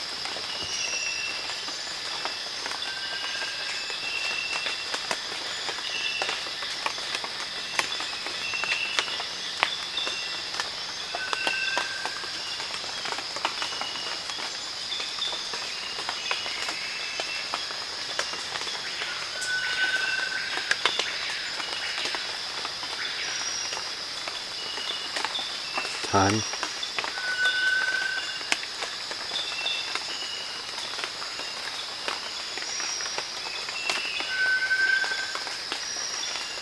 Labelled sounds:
Rusty Tinamou (Crypturellus brevirostris)
- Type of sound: song
- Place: Campana, río Yarí, Colombia
- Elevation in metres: 200
- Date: 2019-08-16 05:46
- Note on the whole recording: Vocalization given spontaneously at dawn. Identified by Bret Whitney, who says this is a better match for brevirostris than for bartletti. Habitat was tall forest on poor soils in terra firme